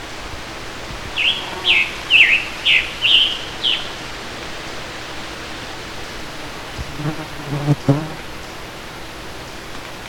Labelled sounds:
Scarlet Tanager (Piranga olivacea)
- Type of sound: song
- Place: Michigan, Waterloo SRA, United States
- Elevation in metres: 280
- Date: 2007-07-06
- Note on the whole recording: Creek, Eastern Chipmunk, and Deer Flies in background